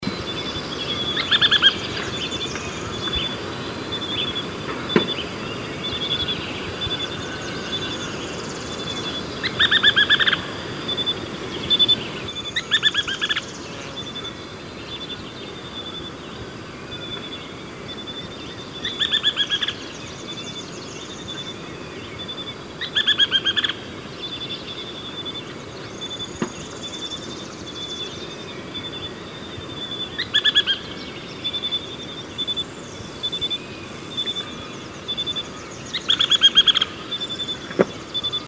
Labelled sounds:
Dark-breasted Spinetail (Synallaxis albigularis)
- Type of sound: song
- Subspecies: albigularis
- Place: Zamora-Chinchipe: 3 km E Paquisha, Ecuador
- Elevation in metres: 980
- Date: 1990-09-24 06:00